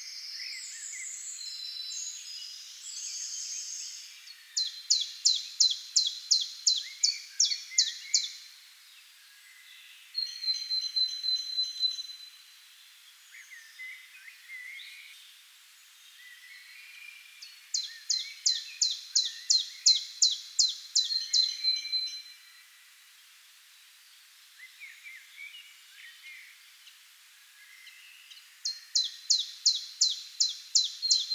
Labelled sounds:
Common Chiffchaff (Phylloscopus collybita)
- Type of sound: song